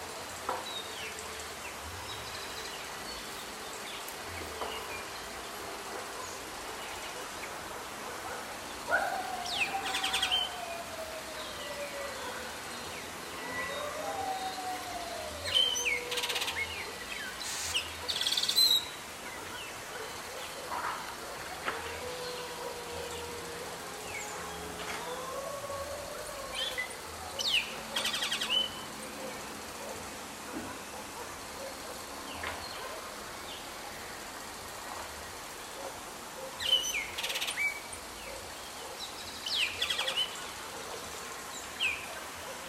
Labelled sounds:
Austral Blackbird (Curaeus curaeus)